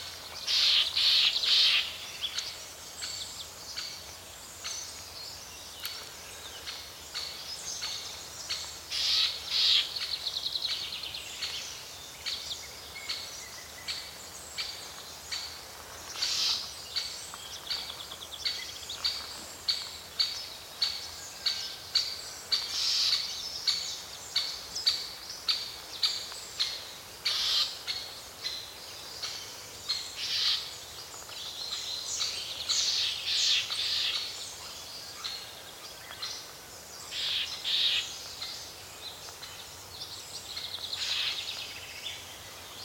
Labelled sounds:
Algerian Nuthatch (Sitta ledanti)
- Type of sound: call